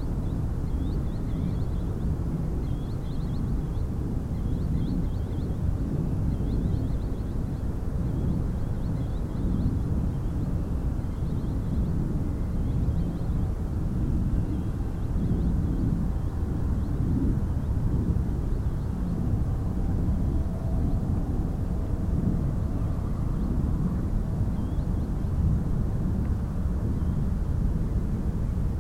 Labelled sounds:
Green Sandpiper (Tringa ochropus)
- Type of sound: nocturnal flight call